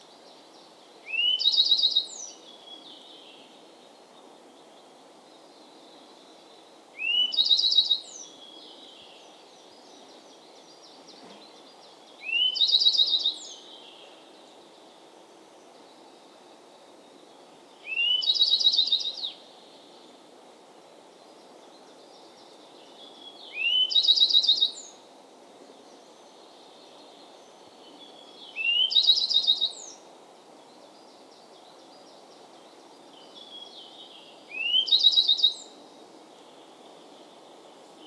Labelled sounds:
Yellow-browed Bunting (Emberiza chrysophrys)
- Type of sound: song